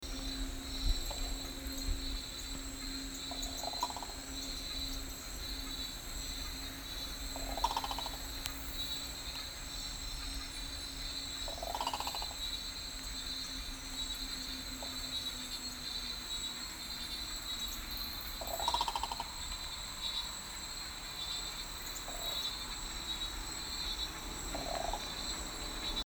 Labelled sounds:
Green Ibis (Mesembrinibis cayennensis)
- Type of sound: alarm call
- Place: Humedal de Yalare, Esmeraldas, Ecuador
- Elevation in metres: 10
- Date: 2019-03-15 18:00
- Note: First record for western Ecuador! Sitting in a tree next to the main highway, surroundings is rather swampy forest